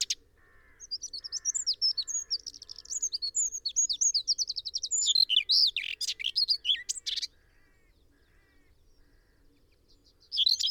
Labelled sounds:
Common Whitethroat (Curruca communis)
- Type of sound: song